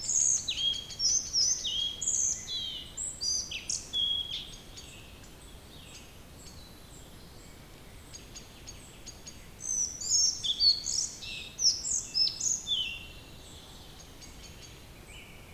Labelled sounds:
Collared Flycatcher (Ficedula albicollis)
- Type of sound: song